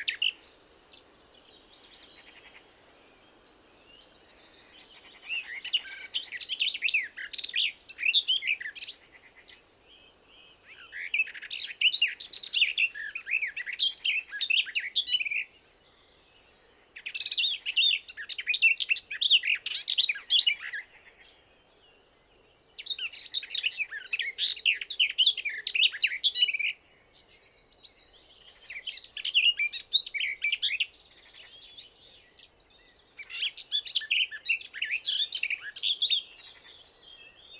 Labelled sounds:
Garden Warbler (Sylvia borin)
- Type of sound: song